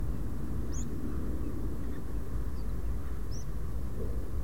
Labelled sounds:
European Rock Pipit (Anthus petrosus)
- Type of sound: flight call
- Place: Hunmanby Gap, North Yorkshire, England, United Kingdom
- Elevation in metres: 50
- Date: 2021-10-25 08:00